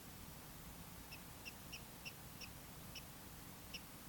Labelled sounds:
Water Rail (Rallus aquaticus)
- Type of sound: nocturnal flight call
- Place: Great Britain (near Dunfermline), Fife, Scotland, United Kingdom
- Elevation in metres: 80
- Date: 2020-05-29 00:05
- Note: Chip call type